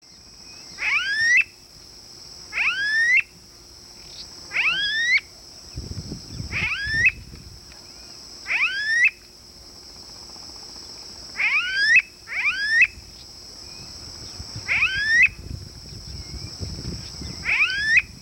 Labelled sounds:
Smooth-billed Ani (Crotophaga ani)
- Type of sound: call
- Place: RPPN Pontal da Barra - Pelotas, Rio Grande do Sul, Brazil
- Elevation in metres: 0
- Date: 2008-02-22 07:35